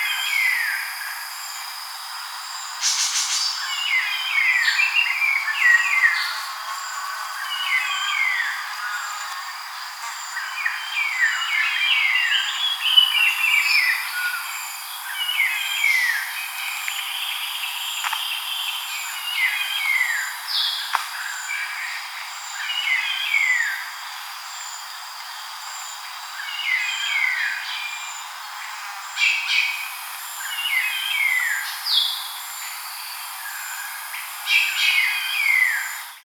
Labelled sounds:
Honeyguide Greenbul (Baeopogon indicator)
- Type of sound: song